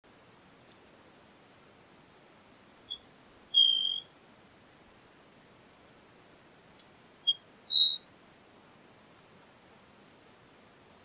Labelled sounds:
Grassland Sparrow (Ammodramus humeralis)
- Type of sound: song
- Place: Santa Rita do Novo Destino, Goiás, Chácara Jayrson, Brazil
- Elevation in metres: 500
- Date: 2018-02-13 09:21